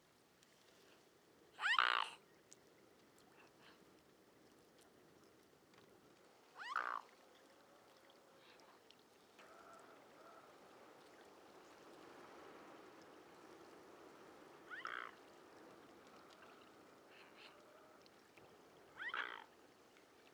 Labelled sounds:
Mute Swan (Cygnus olor)
- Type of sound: call
- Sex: female, male
- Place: Arrondissement d'Istres (near Port-Saint-Louis-du-Rhône), Bouches-du-Rhône, Provence-Alpes-Côte d'Azur, France
- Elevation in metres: 0
- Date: 2023-04-09 11:30